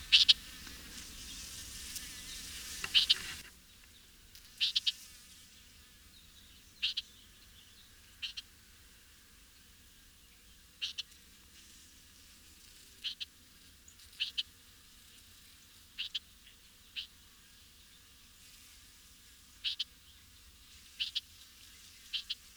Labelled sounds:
Boucard's Wren (Campylorhynchus jocosus)
- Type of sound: call
- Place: Santa María Atzompa, Santa María Atzompa, Oaxaca, Mexico
- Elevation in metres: 1700
- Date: 2020-12-24 08:00